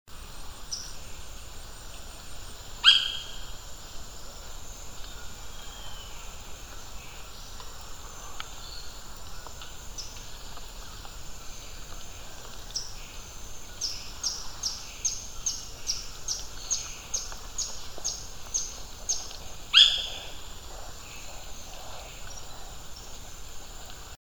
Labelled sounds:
Guianan Red Cotinga (Phoenicircus carnifex)
- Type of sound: call
- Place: Iracema falls, Presidente Figueiredo, Amazonas, Brazil
- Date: 2006-07-17 08:45
- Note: ID certainty 100%. (Archiv. tape 391 side B track 4 seq. B)